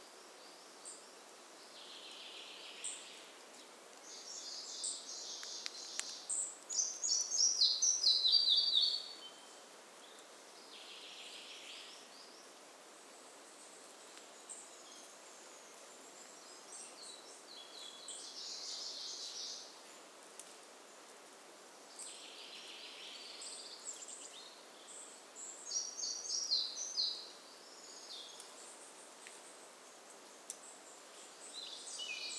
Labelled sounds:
Red-breasted Flycatcher (Ficedula parva)
- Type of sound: song